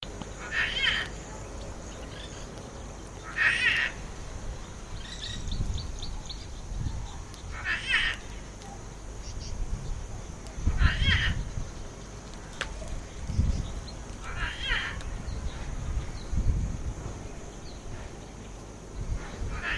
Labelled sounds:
Splendid Starling (Lamprotornis splendidus)
- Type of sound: call, song
- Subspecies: splendidus
- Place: Lake Victoria Serena Resort, Kyadondo, Mpigi, Central Region, Uganda
- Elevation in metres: 1200
- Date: 2012-12-18 08:00